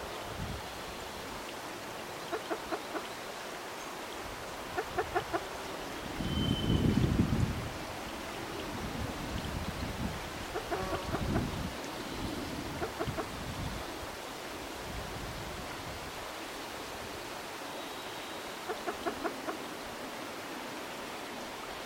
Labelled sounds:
Spruce Grouse (Canachites canadensis)
- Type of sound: alarm call